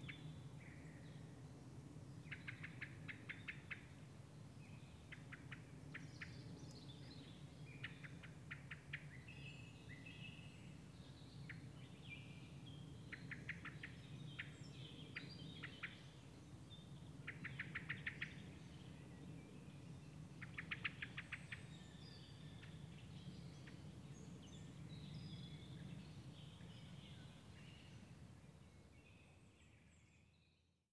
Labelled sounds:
Common Blackbird (Turdus merula)
- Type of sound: alarm call